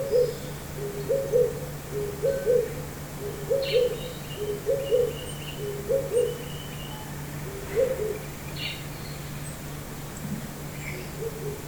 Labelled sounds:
Red-eyed Dove (Streptopelia semitorquata)